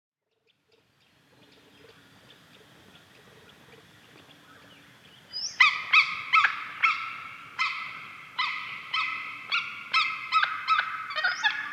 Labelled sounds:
Noisy Friarbird (Philemon corniculatus)
- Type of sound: call, song
- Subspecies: monachus
- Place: The Pilliga, New South Wales, Australia
- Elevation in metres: 320
- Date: 2020-06-27 07:30